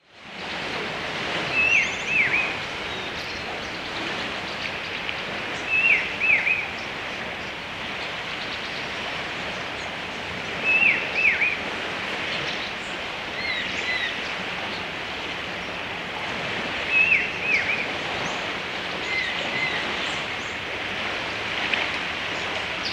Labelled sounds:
Dusky Robin (Melanodryas vittata)
- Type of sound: song
- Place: South Bruny, Tasmania, Australia
- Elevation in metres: 0
- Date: 2014-11-20 07:30